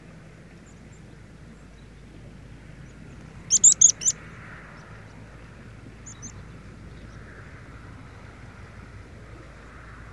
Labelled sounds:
Meadow Pipit (Anthus pratensis)
- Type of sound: flight call
- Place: Derrynafinnia, County Cork, Ireland
- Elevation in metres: 0
- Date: 2022-09-28 07:30